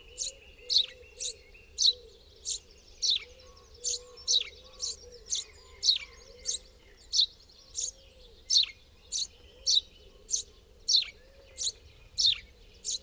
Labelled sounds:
Eurasian Tree Sparrow (Passer montanus)
- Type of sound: call